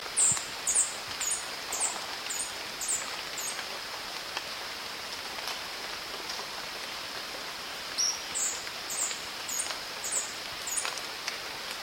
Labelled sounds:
Rufous-tailed Hummingbird (Amazilia tzacatl)
- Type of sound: song
- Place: Estación Biológica UCA. Jinotega, Nicaragua
- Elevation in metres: 1200
- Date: 2015-11-19 07:00